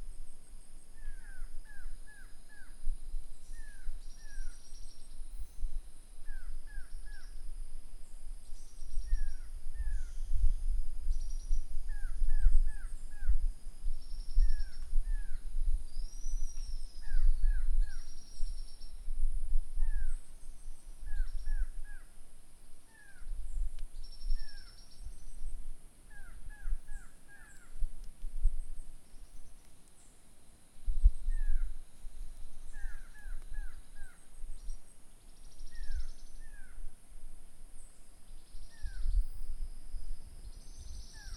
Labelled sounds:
Blue-crowned Manakin (Lepidothrix coronata)
- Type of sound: song